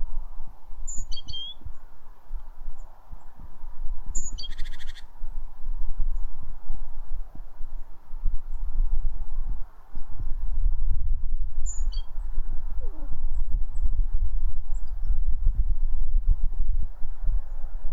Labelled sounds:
Great Tit (Parus major)
- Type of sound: call